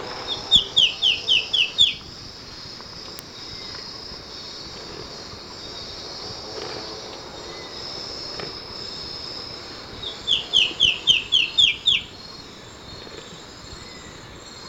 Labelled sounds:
Stub-tailed Antbird (Sipia berlepschi)
- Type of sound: song